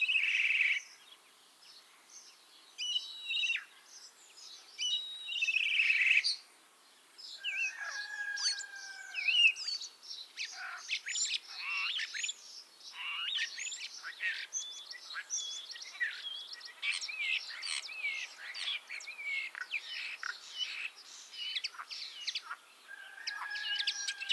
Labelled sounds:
Common Starling (Sturnus vulgaris)